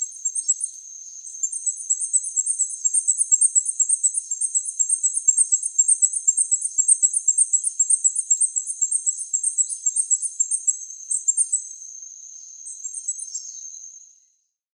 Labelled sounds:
Violet-headed Hummingbird (Klais guimeti)
- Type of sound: song